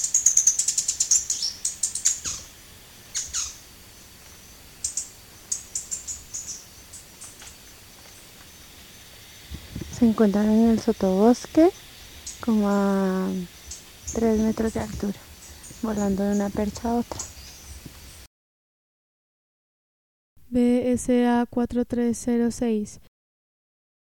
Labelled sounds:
Three-striped Warbler (Basileuterus tristriatus)